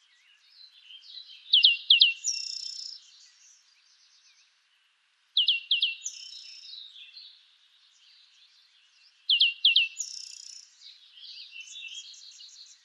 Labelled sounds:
Spotted Towhee (Pipilo maculatus)
- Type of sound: song